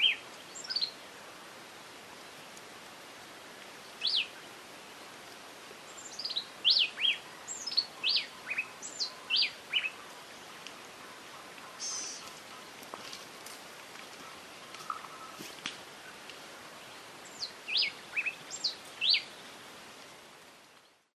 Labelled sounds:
Superciliated Wren (Cantorchilus superciliaris)
- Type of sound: song